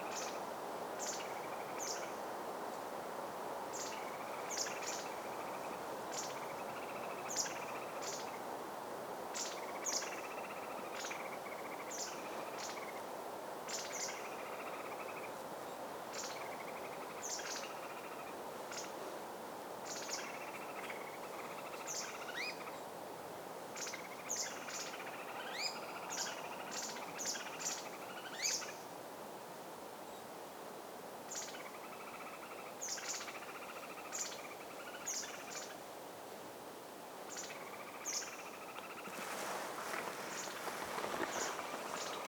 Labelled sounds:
White-whiskered Laughingthrush (Trochalopteron morrisonianum)
- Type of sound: call